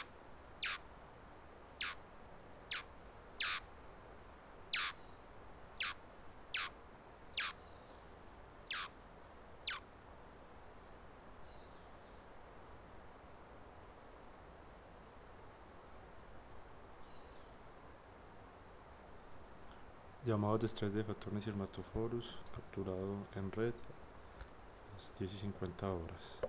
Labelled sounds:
Tawny-bellied Hermit (Phaethornis syrmatophorus)
- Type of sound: call
- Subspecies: syrmatophorus
- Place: Reserva Natural río Ñambí, Vereda el Barro, Altaquer, Barbacoas, Nariño., Colombia
- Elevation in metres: 1300
- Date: 2014-01-22 10:43
- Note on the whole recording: Distress calls of a bird catched in mist net. ID accurancy: 100%. Habitat: Understory of Low montane rain forest. Code: NAMBI _1367. TASCAM DR 100 MKII with internal mic